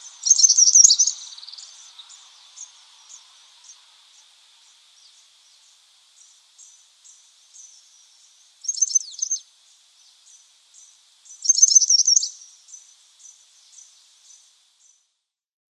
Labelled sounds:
Merida Flowerpiercer (Diglossa gloriosa)
- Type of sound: song